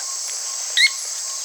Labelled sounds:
Dwarf Tyrant-Manakin (Tyranneutes stolzmanni)
- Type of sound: call
- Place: Sani Lodge, Sucumbíos, Ecuador
- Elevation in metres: 240
- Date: 2019-05-29 10:00